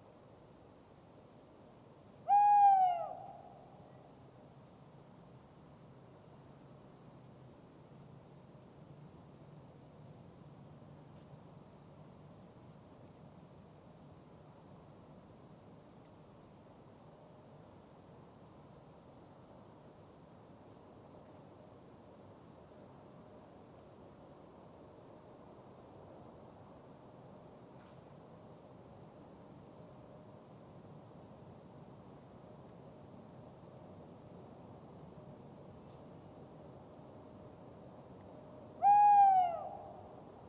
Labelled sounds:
Tawny Owl (Strix aluco)
- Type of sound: song